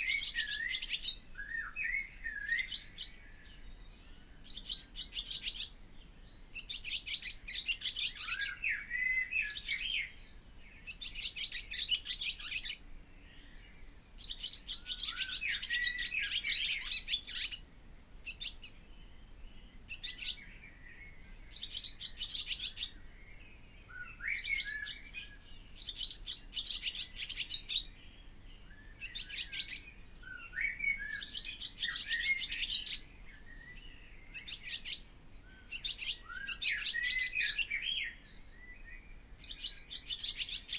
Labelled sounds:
Barn Swallow (Hirundo rustica)
- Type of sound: song